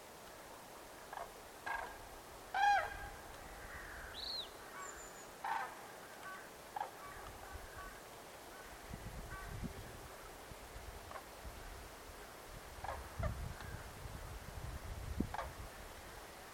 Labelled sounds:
Common Crane (Grus grus)
- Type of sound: call